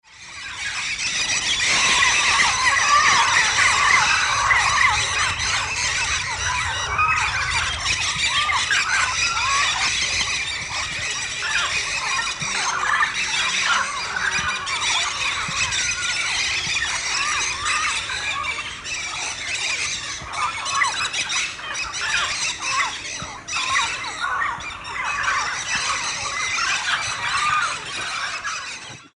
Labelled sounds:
Dusky-headed Parakeet (Aratinga weddellii)
- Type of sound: call
- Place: Orellana: Añangu, s-bank Río Napo, Ecuador
- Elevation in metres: 220
- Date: 1995-12-15 7:20